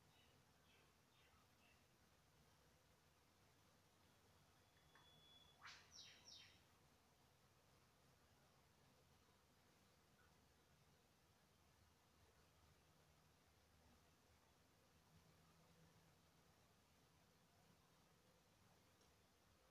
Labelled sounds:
Eastern Whipbird (Psophodes olivaceus)
- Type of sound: song